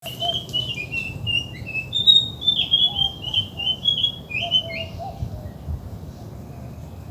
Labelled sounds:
Mangrove Gerygone (Gerygone levigaster)
- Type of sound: song
- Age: adult
- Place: East Point, Darwin Municipality, Northern Territory, Australia
- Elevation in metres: 20
- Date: 2023-08-04 15:54
- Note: bird in mangroves; not entire song, missing beginning